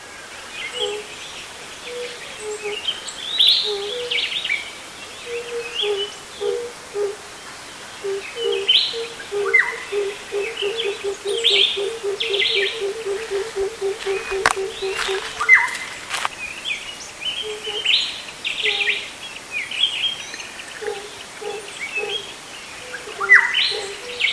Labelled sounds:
Tambourine Dove (Turtur tympanistria)
- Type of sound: call
- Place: Humansdorp, Western District, Eastern Cape, South Africa
- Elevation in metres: 300
- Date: 2017-12-15 07:30